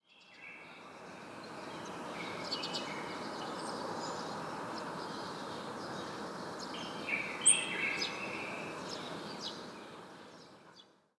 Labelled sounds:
Grey-backed Thrush (Turdus hortulorum)
- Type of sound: call, flight call
- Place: Tianlin Community, Shanghai, China
- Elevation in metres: 10
- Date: 2022-11-14 06:23